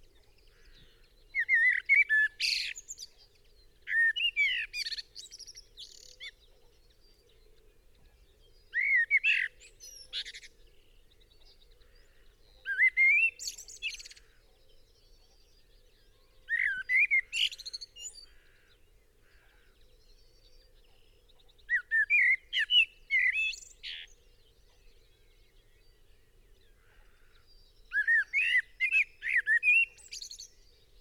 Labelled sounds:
Common Blackbird (Turdus merula)
- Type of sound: song